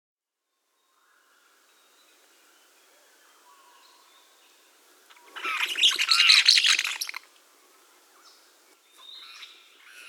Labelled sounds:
Red-rumped Parrot (Psephotus haematonotus)
- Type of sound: song
- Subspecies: haematonotus
- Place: The Pilliga, New South Wales, Australia
- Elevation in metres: 320
- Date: 2020-06-27 09:00